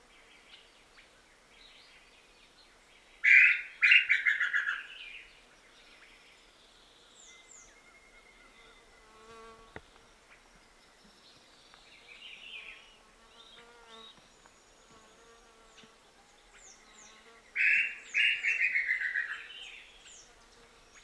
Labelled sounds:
Tataupa Tinamou (Crypturellus tataupa)
- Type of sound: call, song, subsong
- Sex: female, male
- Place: Franz Tamayo, La Paz Department, Bolivia
- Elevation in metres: 750
- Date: 2021-12-02 10:05